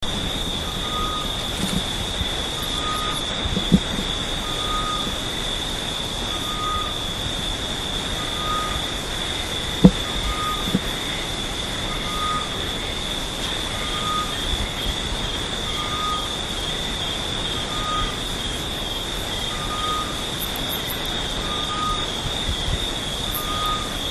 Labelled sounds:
Red-chested Owlet (Glaucidium tephronotum)
- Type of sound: song
- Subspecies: medje
- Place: Mau Forest, Kenya
- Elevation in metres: 2200
- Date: 2011-01-21 19:30
- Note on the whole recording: One of several birds calling shortly after dusk. Mixed evergreen/bamboo montane forest habitat